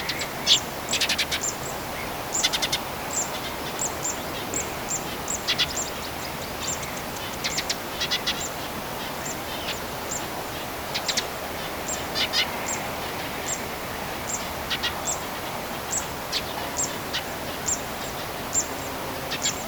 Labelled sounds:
Eurasian Tree Sparrow (Passer montanus)
- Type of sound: call